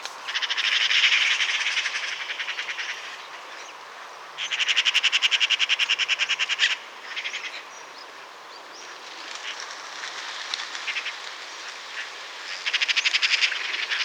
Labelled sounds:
Eurasian Magpie (Pica pica)